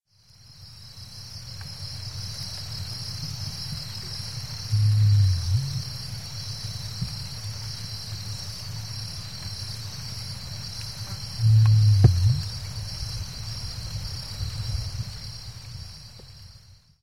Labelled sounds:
Greater Rhea (Rhea americana)
- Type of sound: song
- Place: Eldorado, Mato Grosso do Sul state, Brazil
- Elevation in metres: 340
- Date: 2012-07-09 14:38
- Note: Very deep disyllabic song. Better heard with earphones (my laptop speaker can't even play it)